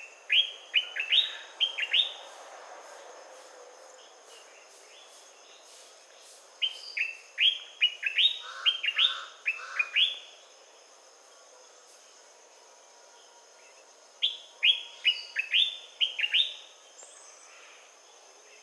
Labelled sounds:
Common Bulbul (Pycnonotus barbatus)
- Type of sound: song